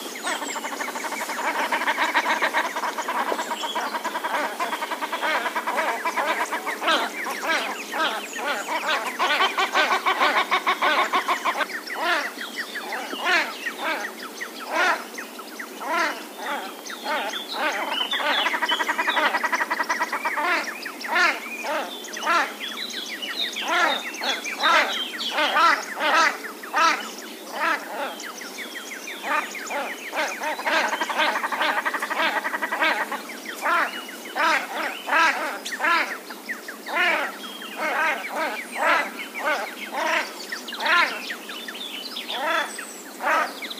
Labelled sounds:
Common Shelduck (Tadorna tadorna)
- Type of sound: call, courtship
- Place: Le Teich, Gironde, Aquitaine, France
- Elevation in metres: 0
- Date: 2014-02-19 12:00
- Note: Courtship of 4 birds